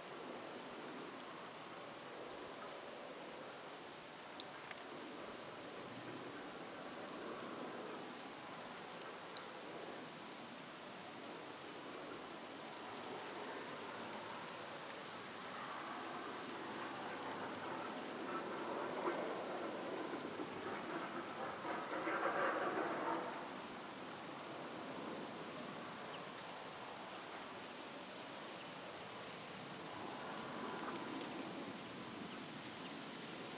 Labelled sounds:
Common Firecrest (Regulus ignicapilla)
- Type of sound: alarm call?